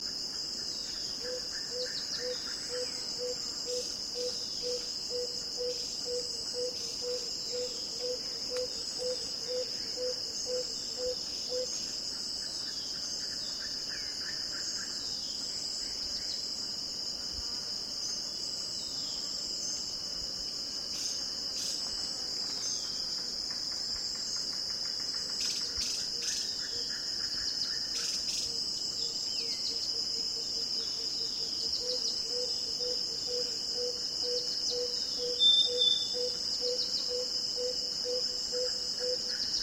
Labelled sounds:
Hairy-breasted Barbet (Tricholaema hirsuta)
- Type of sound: song
- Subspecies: hirsuta
- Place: Parc National du Banco, Ivory Coast
- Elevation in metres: 30
- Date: 2016-02-19 09:00